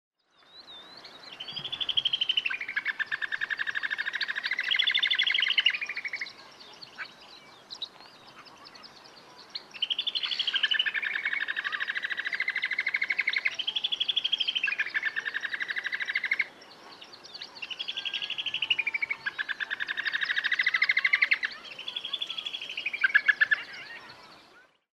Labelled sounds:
Banded Parisoma (Curruca boehmi)
- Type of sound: song
- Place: Engikaret Lark plains woodland edge, Arusha, Tanzania
- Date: 2019-10-30 11:00